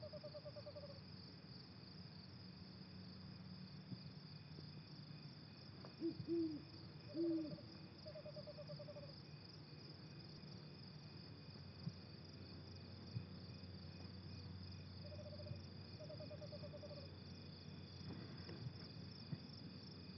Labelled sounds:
Western Screech Owl (Megascops kennicottii)
- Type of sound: song